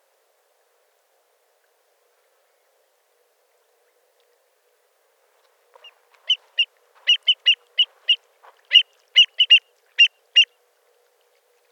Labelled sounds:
American Avocet (Recurvirostra americana)
- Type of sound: call